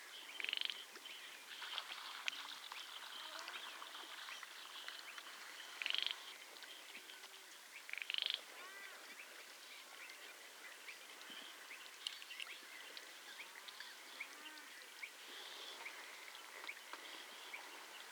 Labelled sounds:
Spotted Crake (Porzana porzana)
- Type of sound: song
- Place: Saint-Joachim, Loire-Atlantique, Pays de la Loire, France
- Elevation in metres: 0
- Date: 2019-06-09 01:00